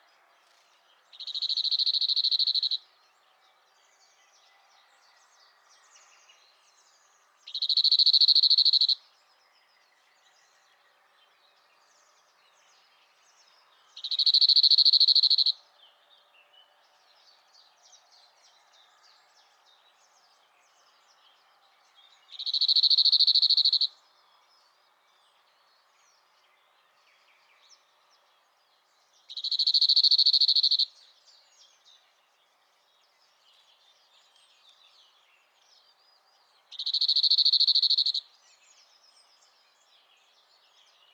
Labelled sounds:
Cirl Bunting (Emberiza cirlus)
- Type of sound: song
- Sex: male
- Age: adult
- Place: Arrondissement de Montbard (near Époisses), Côte-d'Or, Bourgogne-Franche-Comté, France
- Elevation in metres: 240
- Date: 2023-04-19 08:00
- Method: in the hand